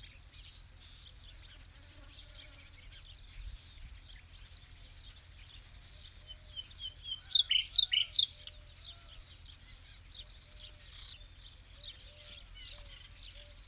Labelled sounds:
Common Nightingale (Luscinia megarhynchos)
- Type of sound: song